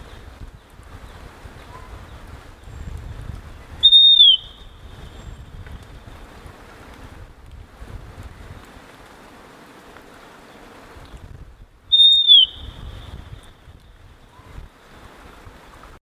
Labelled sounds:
Long-billed Wren-Babbler (Napothera malacoptila)
- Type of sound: song